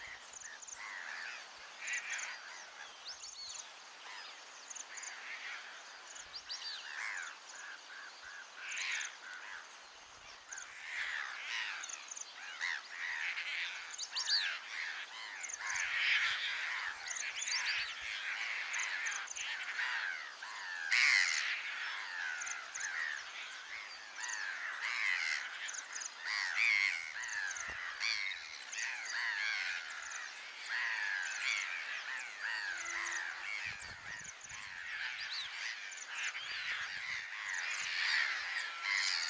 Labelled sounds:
Grey-headed Gull (Chroicocephalus cirrocephalus)
- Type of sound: call